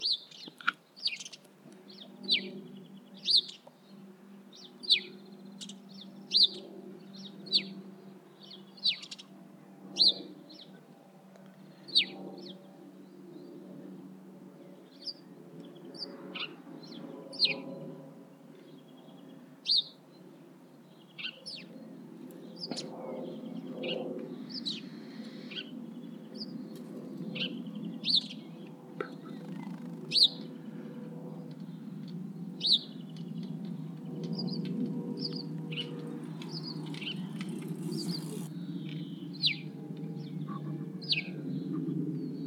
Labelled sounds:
House Sparrow (Passer domesticus)
- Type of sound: call, song
- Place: Bobingen / Schwettinger -in Bayern, Germany
- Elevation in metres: 516
- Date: 2022-03-23